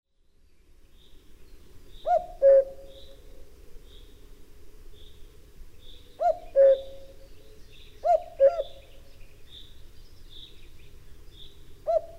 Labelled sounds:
Common Cuckoo (Cuculus canorus)
- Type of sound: song
- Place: Västersjön, Skåne County, Sweden
- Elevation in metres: 120
- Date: 2023-05-30 08:30